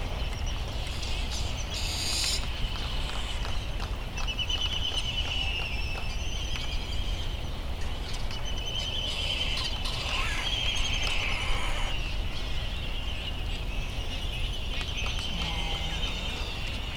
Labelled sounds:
Laysan Albatross (Phoebastria immutabilis)